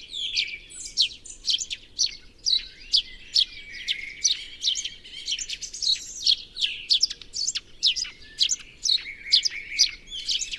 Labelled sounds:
Eurasian Tree Sparrow (Passer montanus)
- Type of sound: call